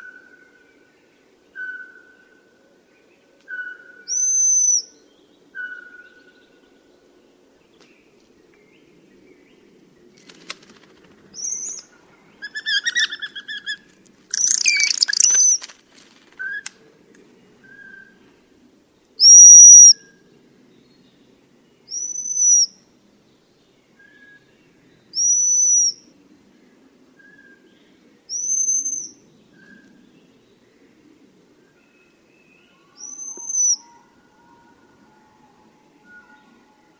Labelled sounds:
Eurasian Pygmy Owl (Glaucidium passerinum)